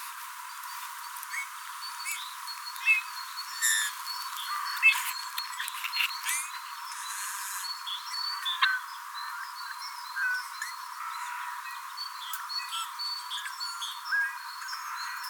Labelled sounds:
Eurasian Bullfinch (Pyrrhula pyrrhula)
- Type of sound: song